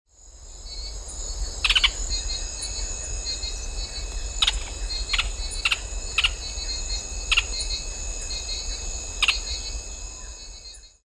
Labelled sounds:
Ruddy Foliage-gleaner (Clibanornis rubiginosus)
- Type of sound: call
- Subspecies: nigricauda
- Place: Esmeraldas: Playa de Oro, village and vicinity, Río Santiago, Ecuador
- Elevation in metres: 60
- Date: 1996-09-25